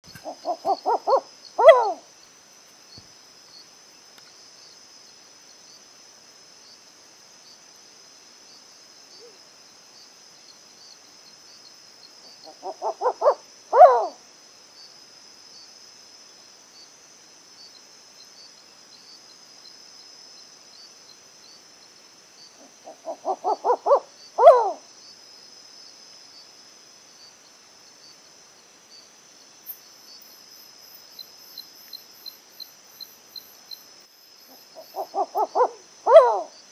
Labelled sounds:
Black-banded Owl (Strix huhula)
- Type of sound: song
- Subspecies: huhula
- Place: Estreito, Maranhão Fazenda Posse, Brazil
- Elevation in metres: 300
- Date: 2018-07-13 21:51